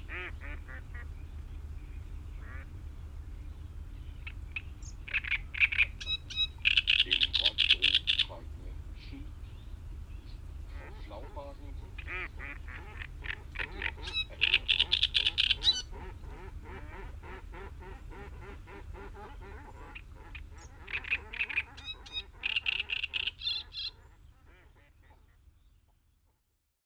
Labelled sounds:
Great Reed Warbler (Acrocephalus arundinaceus)
- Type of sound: song